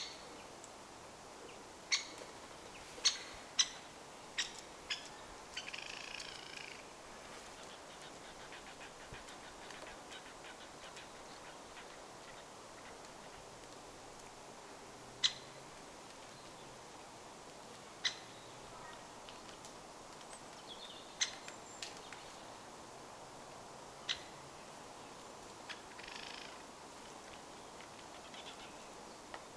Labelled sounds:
Great Spotted Woodpecker (Dendrocopos major)